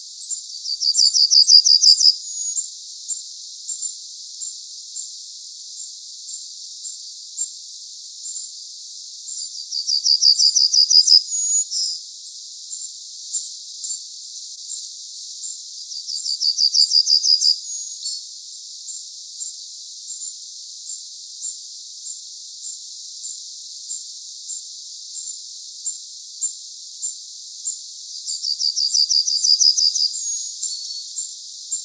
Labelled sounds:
Yellowhammer (Emberiza citrinella)
- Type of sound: call
- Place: Mendive, Pyrénées-Atlantiques, Aquitaine, France
- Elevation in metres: 1000
- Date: 2013-07-30 14:00
- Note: Top in conifers by the roadside. Presence of numerous Fringilla coelebs in the zone